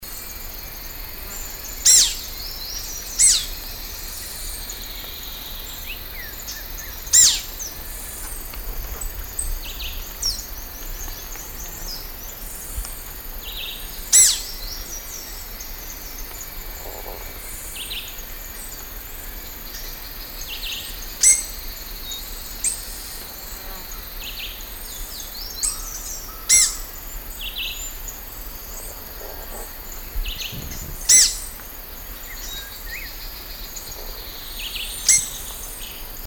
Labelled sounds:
Black-throated Grosbeak (Saltator fuliginosus)
- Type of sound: call, song
- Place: Serra do Mar State Park. Santa Virgínia, Brazil
- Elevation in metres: 900
- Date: 1998-02-01 10:15
- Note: In montane forest